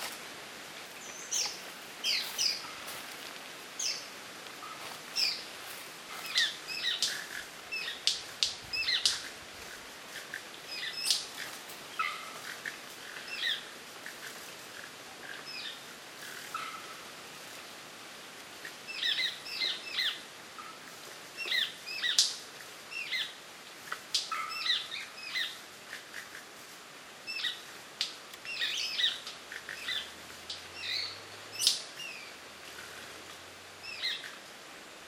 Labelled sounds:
White-bearded Manakin (Manacus manacus)